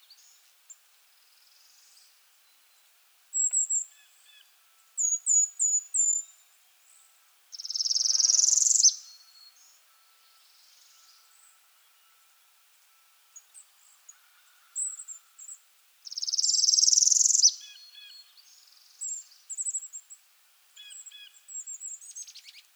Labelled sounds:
Northern Parula (Setophaga americana)
- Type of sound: song